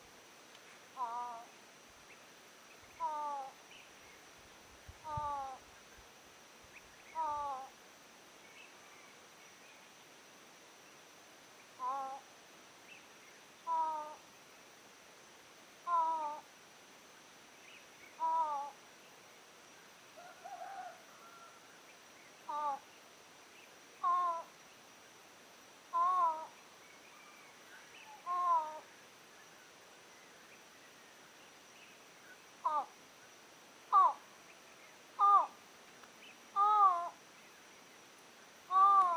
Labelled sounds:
Collared Forest Falcon (Micrastur semitorquatus)
- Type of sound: song